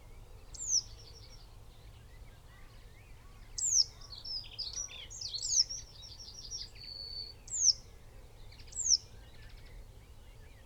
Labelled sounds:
Western Yellow Wagtail (Motacilla flava)